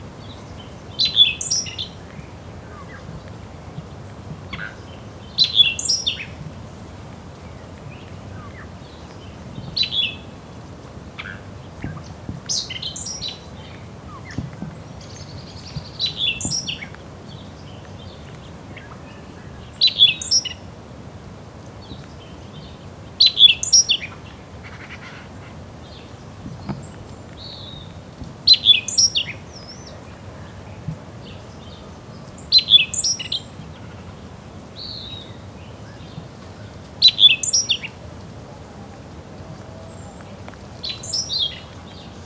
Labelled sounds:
Orange-billed Nightingale-Thrush (Catharus aurantiirostris)
- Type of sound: song
- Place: Parque Estatal Cerro Punhuato, Mexico
- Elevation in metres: 2200
- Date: 2012-05-13 10:30